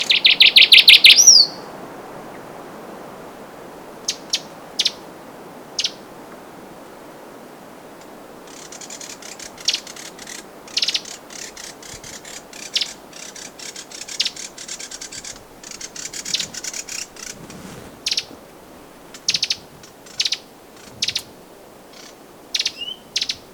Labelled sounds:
Evergreen Forest Warbler (Bradypterus lopezi)
- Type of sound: call
- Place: Dibililo camp, daily trips from camp, Mafwemiro forest, Mpwapwa, Dodoma Region, Tanzania
- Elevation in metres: 2100
- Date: 2019-06-08 08:38